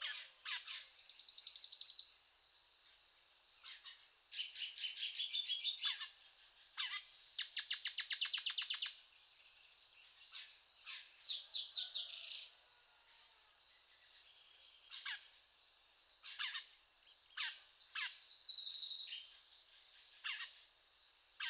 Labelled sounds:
White-throated Towhee (Melozone albicollis)